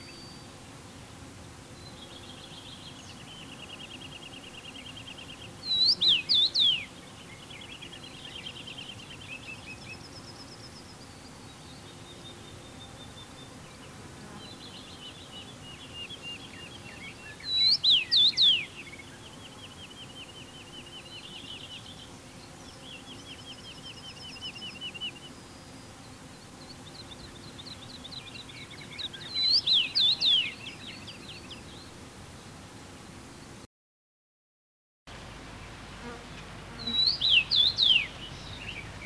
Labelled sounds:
Common Rosefinch (Carpodacus erythrinus)
- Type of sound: song